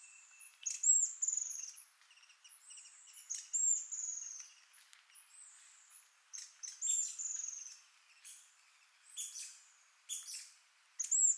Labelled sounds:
Ashy-headed Tyrannulet (Phyllomyias cinereiceps)
- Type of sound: song
- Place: Mindo (near San Carlos), Cantón San Miguel de Los Bancos, Pichincha, Ecuador
- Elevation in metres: 1500
- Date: 2023-08-21 08:00